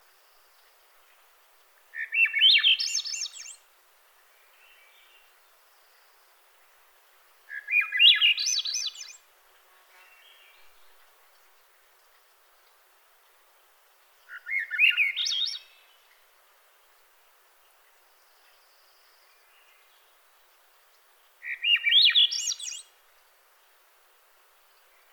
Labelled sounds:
Swainson's Thrush (Catharus ustulatus)
- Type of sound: song
- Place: Elpoca Creek, Kananaskis Lakes, Alberta, Canada
- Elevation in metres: 1880
- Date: 2007-06-24 17:55